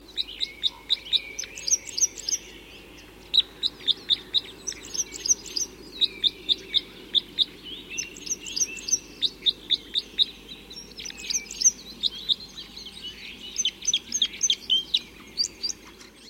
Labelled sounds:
Parrot Crossbill (Loxia pytyopsittacus)
- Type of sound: song
- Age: juvenile
- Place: Pehtsalo, Laitila, Southwest Finland, Finland
- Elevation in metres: 30
- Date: 2011-04-25 17:00